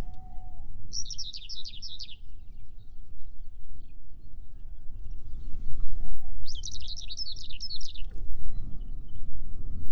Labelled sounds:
Asian Short-toed Lark (Alaudala cheleensis)
- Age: adult
- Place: Högönö-Taranaiin-Hüree, Rashaant, Bulgan, Mongolia
- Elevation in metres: 1300
- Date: 2023-06-01 15:33